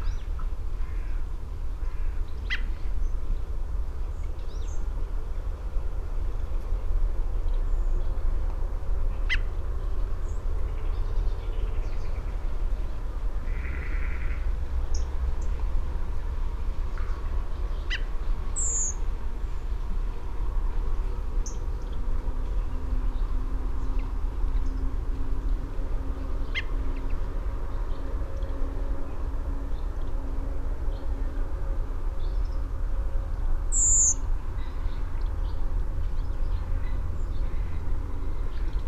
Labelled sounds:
Redwing (Turdus iliacus)